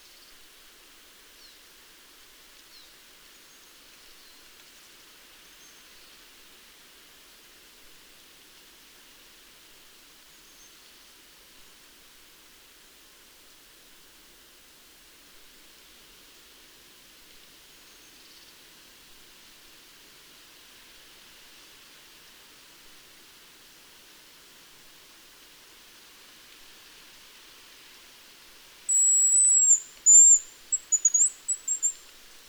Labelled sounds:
Hazel Grouse (Tetrastes bonasia)
- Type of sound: song